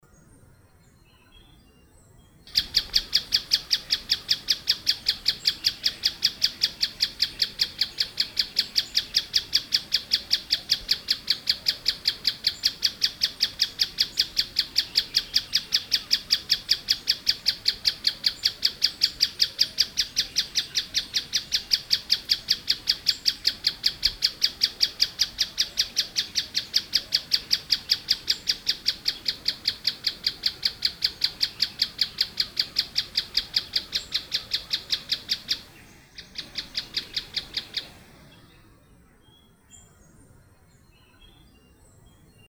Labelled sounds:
Mouse-colored Tapaculo (Scytalopus speluncae)
- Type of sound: song
- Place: Itatiaia National Park - Agulhas Negras road, Brazil
- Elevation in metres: 2100
- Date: 2014-10-07 13:00